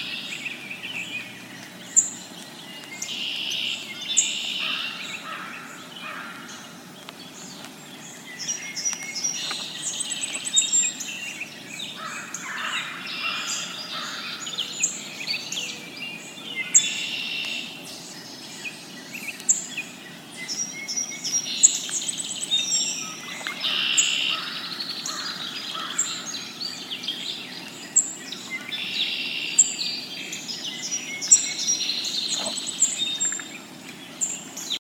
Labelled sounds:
Song Sparrow (Melospiza melodia)
- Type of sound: song